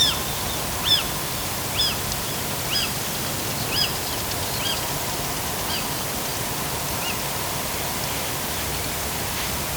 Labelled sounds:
Little Owl (Athene noctua)
- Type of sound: call
- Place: Cabanas de Tavira (near Cabanas), Tavira, Faro, Portugal
- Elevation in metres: 0
- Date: 2018-09-12 19:44